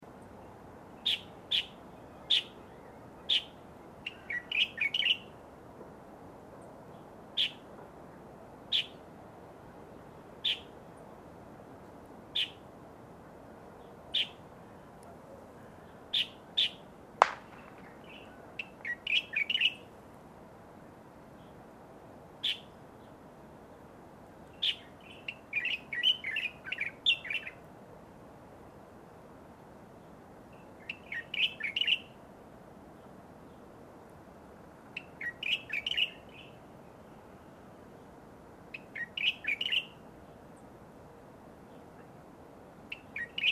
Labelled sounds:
Light-vented Bulbul (Pycnonotus sinensis)
- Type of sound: call, song
- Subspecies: formosae
- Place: Yongxing Reclaimed Land, Fangyuan Township, Changhua County, Taiwan
- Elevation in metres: 0
- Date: 2011-01-05 07:00
- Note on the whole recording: same individual as XC330160, the bang at 0:17 was another firework set off in a nearby fish farm to scare off the egrets